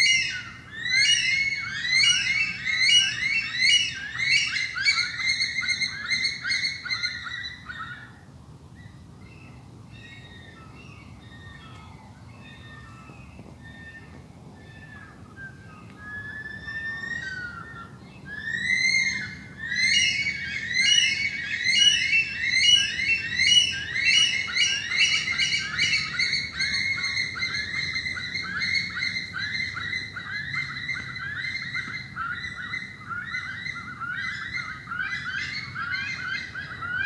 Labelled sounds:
Bush Stone-curlew (Burhinus grallarius)